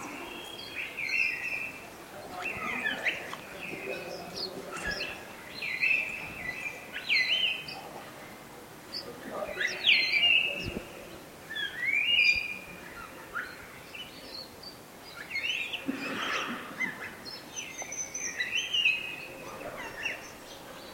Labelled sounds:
Tristram's Starling (Onychognathus tristramii)
- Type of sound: call